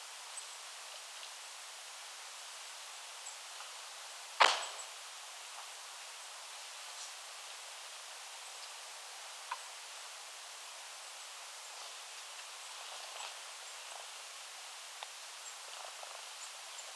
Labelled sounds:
Goldcrest (Regulus regulus)